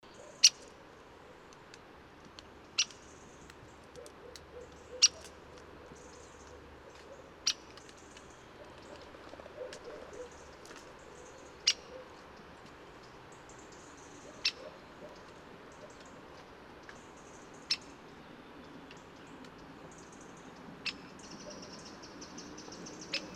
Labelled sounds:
Great Spotted Woodpecker (Dendrocopos major)
- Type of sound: call
- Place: Callús, El Bages, Catalunya, Spain
- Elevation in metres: 240
- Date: 2017-10-22 09:00